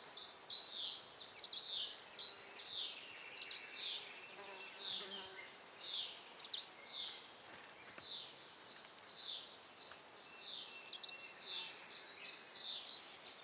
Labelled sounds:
Green Warbler (Phylloscopus nitidus)
- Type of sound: call